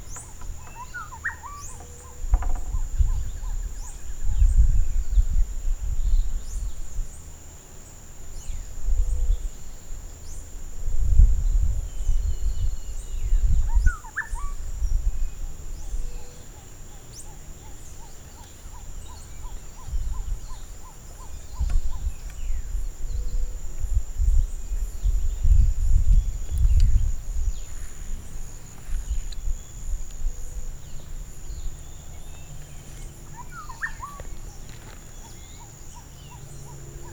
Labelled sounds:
Black-bellied Wren (Pheugopedius fasciatoventris)
- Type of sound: song